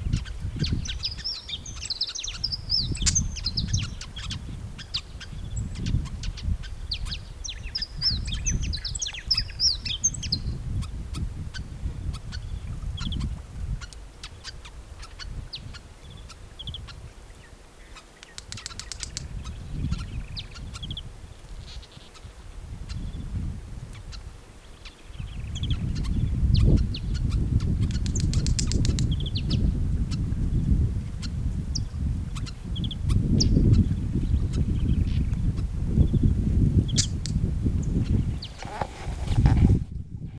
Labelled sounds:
Slender-billed Finch (Xenospingus concolor)